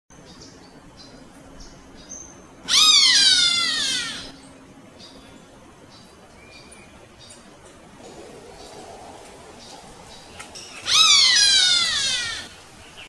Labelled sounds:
Slender-billed Kite (Helicolestes hamatus)
- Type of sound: call
- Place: Kourou, French Guiana
- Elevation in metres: 10
- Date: 2012-11-20 09:00